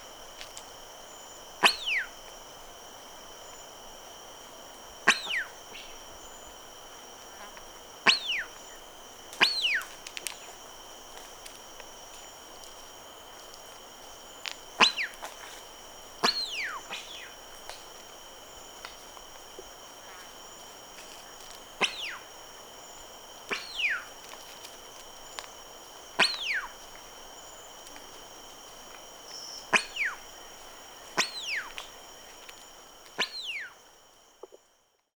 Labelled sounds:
Bare-faced Curassow (Crax fasciolata)
- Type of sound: chamado